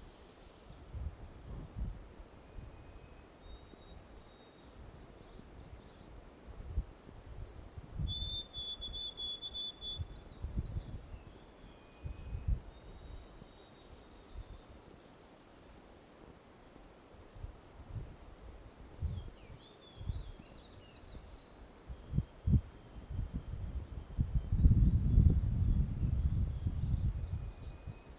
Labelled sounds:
White-throated Sparrow (Zonotrichia albicollis)
- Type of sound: song